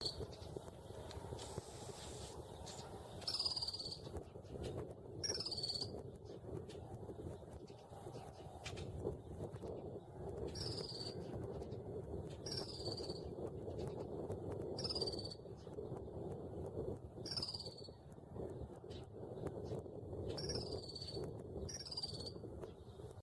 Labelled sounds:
Great-tailed Grackle (Quiscalus mexicanus)
- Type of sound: song
- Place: Sitio Ramsar Río San Pedro-Meoqui, Meoqui Municipality, Chihuahua, Mexico
- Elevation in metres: 1100
- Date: 2012-04-30 08:00